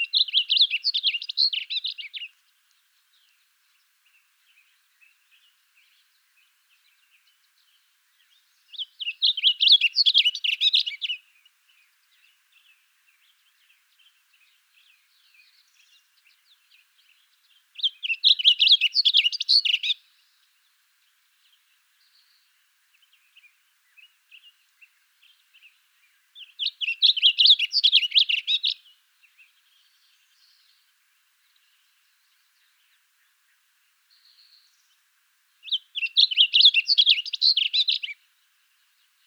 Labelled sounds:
Blue Grosbeak (Passerina caerulea)
- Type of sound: song